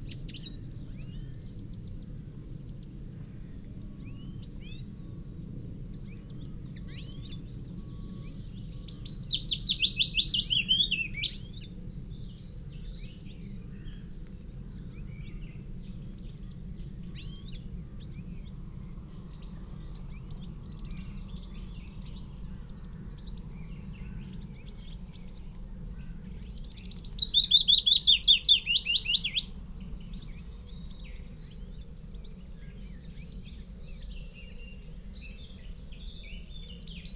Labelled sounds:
Willow Warbler (Phylloscopus trochilus)
- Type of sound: song